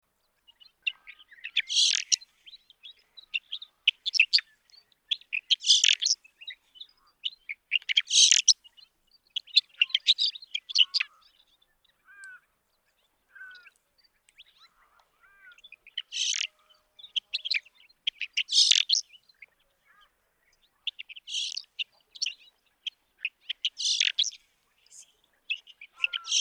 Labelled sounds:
Brown Songlark (Cincloramphus cruralis)
- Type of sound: song
- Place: Bourke - Hungerford Road, New South Wales, Australia
- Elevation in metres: 110
- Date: 2016-01-09 08:00
- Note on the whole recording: natural vocalization; songs from a bird perched on a low bush at the edge of a flat, desolate plain